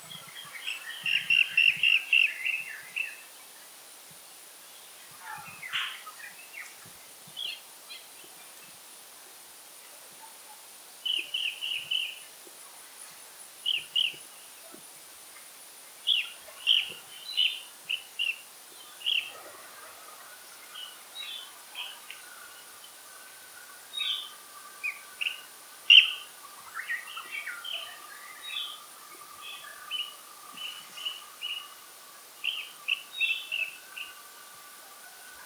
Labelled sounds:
Rainbow Bee-eater (Merops ornatus)
- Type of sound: flight call
- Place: Arborek Island, Raja Ampat, Indonesia
- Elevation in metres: 0
- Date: 2022-04-20 05:30
- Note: high pass filter at 1000hz normalized to -3db